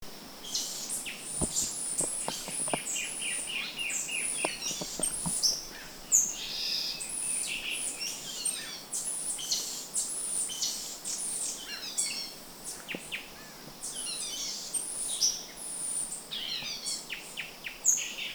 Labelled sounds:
Violaceous Euphonia (Euphonia violacea)
- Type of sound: div. mimics
- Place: Itanagra, Bahia, Brazil
- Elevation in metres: 50
- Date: 2014-03-25 06:00
- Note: FCF0784 - Fonoteca Casa da Floresta